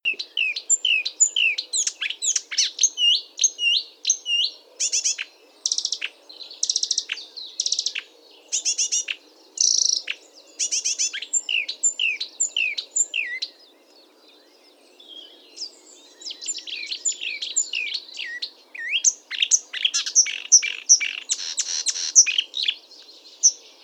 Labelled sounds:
Marsh Warbler (Acrocephalus palustris)
- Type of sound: song
- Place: Cambridgeshire, United Kingdom
- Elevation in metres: 1
- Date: 2016-06-06 05:30